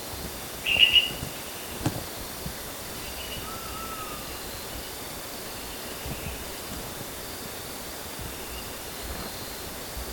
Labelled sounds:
Whiskered Pitta (Erythropitta kochi)